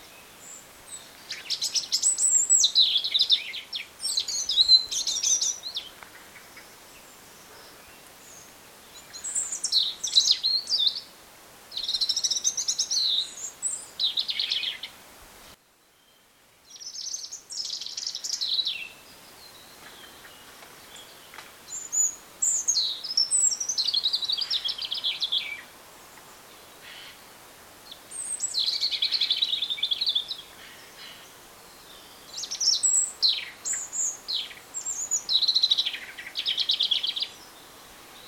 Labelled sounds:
European Robin (Erithacus rubecula)
- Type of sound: song